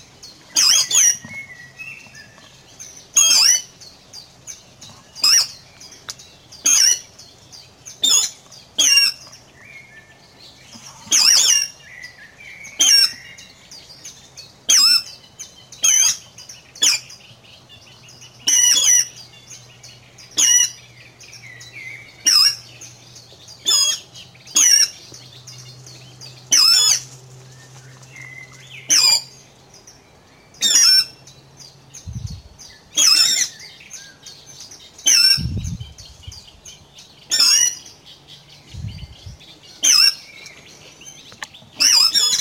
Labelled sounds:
Water Rail (Rallus aquaticus)
- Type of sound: alarm call